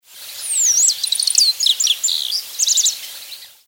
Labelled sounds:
Shiny Cowbird (Molothrus bonariensis)
- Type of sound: song
- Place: La Rinconada, Saladillo, Buenos Aires, Argentina
- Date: 2004-06-20